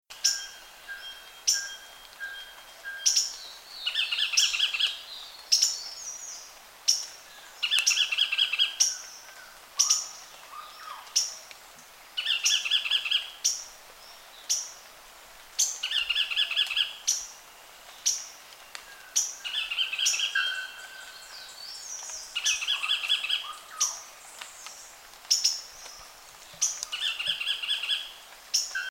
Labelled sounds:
Rufous-breasted Leaftosser (Sclerurus scansor)
- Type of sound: call
- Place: Agrião, Parque Nacional da Serra do Itajaí, Presidente Nereu, Santa Catarina, Brazil
- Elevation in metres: 450
- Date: 2009-10-11